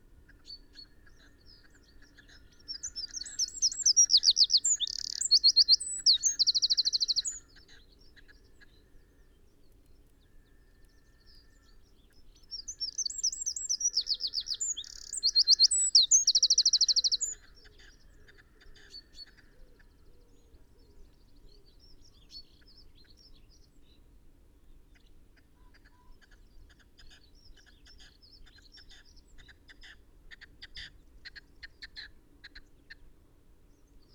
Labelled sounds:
Eurasian Wren (Troglodytes troglodytes)
- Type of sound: song